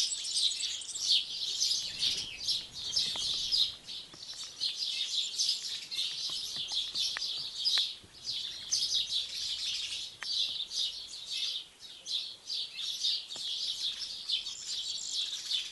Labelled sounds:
House Sparrow (Passer domesticus)